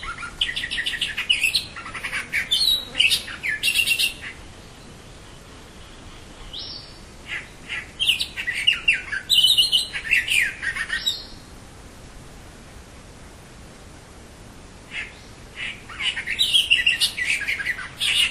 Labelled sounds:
Saipan Reed Warbler (Acrocephalus hiwae)
- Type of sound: song